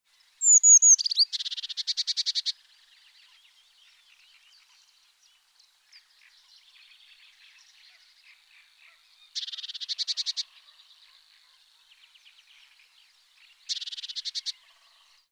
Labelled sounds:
Azure Tit (Cyanistes cyanus)
- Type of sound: alarm call
- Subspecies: cyanus
- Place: Rivnens'ka oblast, Ukraine
- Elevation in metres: 180
- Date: 2019-04-28 06:00